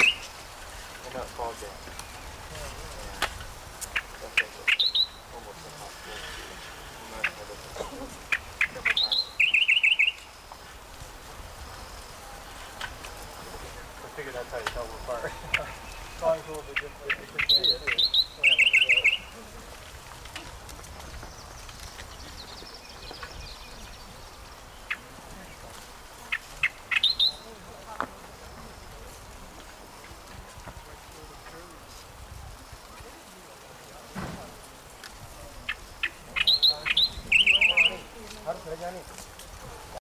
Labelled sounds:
Australian Reed Warbler (Acrocephalus australis)
- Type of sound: song